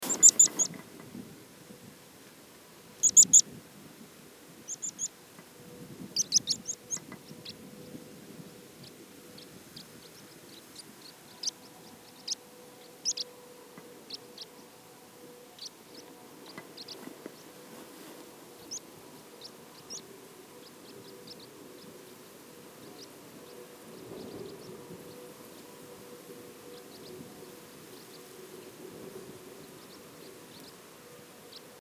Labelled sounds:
Meadow Pipit (Anthus pratensis)
- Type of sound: flight call
- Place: Gmina Urszulin (near Zabrodzie), Włodawa County, Lublin Voivodeship, Poland
- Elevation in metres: 160
- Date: 2013-10-12 15:45
- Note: Taking off bird with "usual call"; and in 0:06.110 take off bird with call type low "V" or flipped "Z"